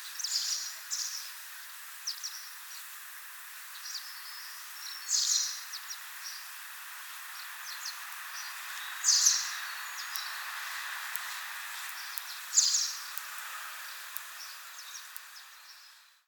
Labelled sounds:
White Wagtail (Motacilla alba)
- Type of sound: call
- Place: Área urbana de Santo Tirso, Porto, Portugal
- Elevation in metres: 70
- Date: 2022-03-17 10:43